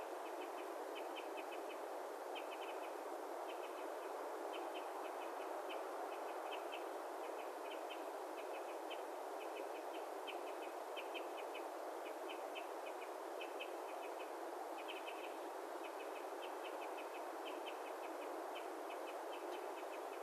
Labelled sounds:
Red Crossbill (Loxia curvirostra)
- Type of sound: call